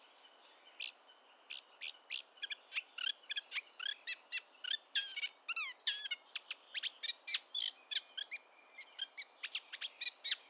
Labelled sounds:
Eurasian Reed Warbler (Acrocephalus scirpaceus)
- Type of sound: song
- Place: Boasjön, Västerås, Sweden
- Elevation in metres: 10
- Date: 2015-05-09 06:32